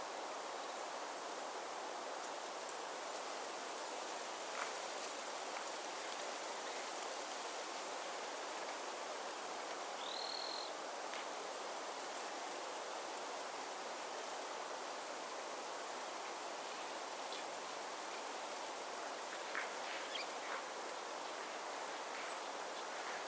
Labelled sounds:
Thick-billed Miner (Geositta crassirostris)
- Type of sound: song